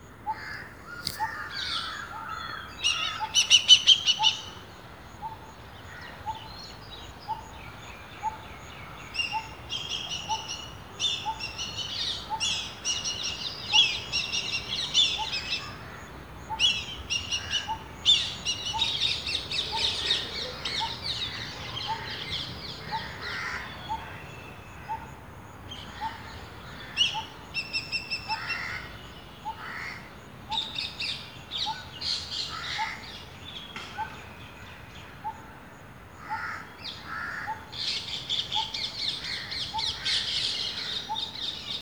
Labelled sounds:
Coppersmith Barbet (Psilopogon haemacephalus)
- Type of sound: call
- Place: Indian Institute of Technology Bombay, Mumbai Suburban, Maharashtra, India
- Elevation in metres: 50
- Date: 2020-03-28 18:00